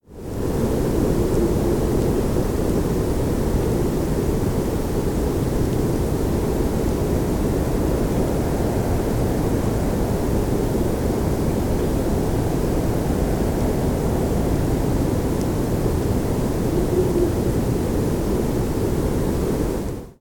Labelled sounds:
Ural Owl (Strix uralensis)
- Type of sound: alarm call, call, song
- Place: Kornamossens NR, Sweden
- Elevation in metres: 50
- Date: 2020-02-15 17:15